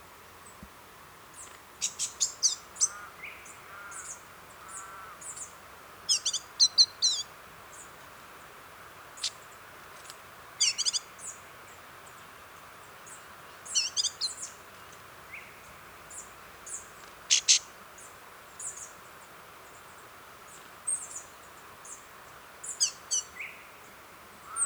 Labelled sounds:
Tasmanian Thornbill (Acanthiza ewingii)
- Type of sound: call